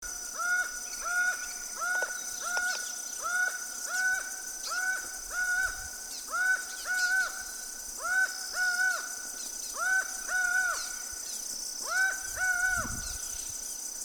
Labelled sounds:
Laughing Falcon (Herpetotheres cachinnans)
- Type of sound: song
- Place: Monte Alegre, Telêmaco Borba, Paraná, Brazil
- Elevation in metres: 850
- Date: 2014-02-24 06:00
- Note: FCF0868 - Fonoteca Casa da Floresta